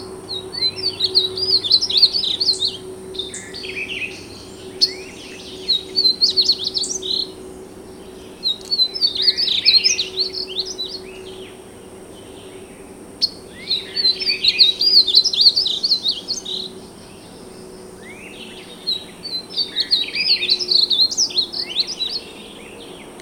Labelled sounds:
Painted Bunting (Passerina ciris)
- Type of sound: song
- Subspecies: ciris
- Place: Cottonton, Russell County, Alabama, United States
- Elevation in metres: 80
- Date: 2016-04-30 09:30